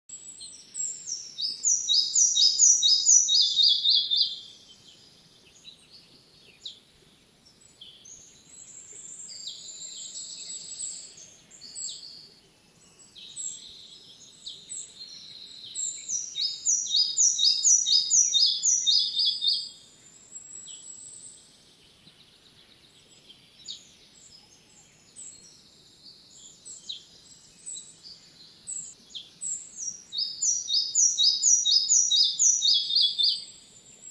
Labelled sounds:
Red-breasted Flycatcher (Ficedula parva)
- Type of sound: song
- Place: Oder-Spree (near Schlaubetal), Brandenburg, Germany
- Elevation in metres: 90
- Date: 2016-06-20 05:30